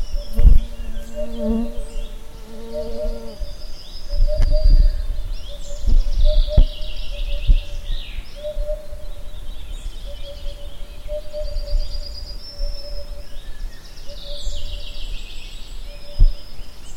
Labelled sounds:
Eurasian Hoopoe (Upupa epops)